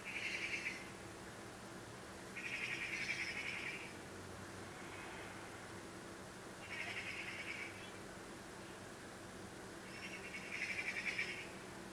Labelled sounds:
Eurasian Magpie (Pica pica)